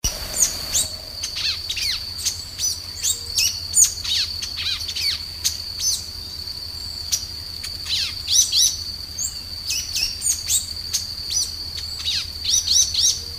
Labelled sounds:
Black-goggled Tanager (Trichothraupis melanops)
- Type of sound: song
- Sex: female
- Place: Parque Provincial Cruce Caballero, San Pedro, Misiones, Argentina
- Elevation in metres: 650
- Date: 2016-11-24 08:30